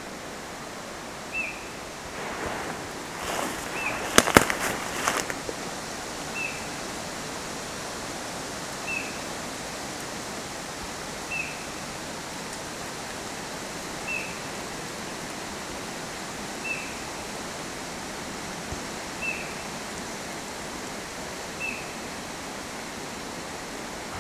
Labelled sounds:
Eurasian Bullfinch (Pyrrhula pyrrhula)
- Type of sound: call